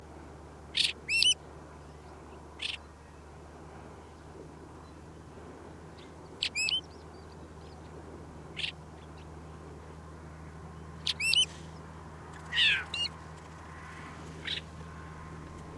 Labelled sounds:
White-rumped Snowfinch (Onychostruthus taczanowskii)
- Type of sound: call
- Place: Hainan Zangzuzizhizhou, Qinghai Sheng, China
- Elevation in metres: 4500
- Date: 2016-06-16 08:30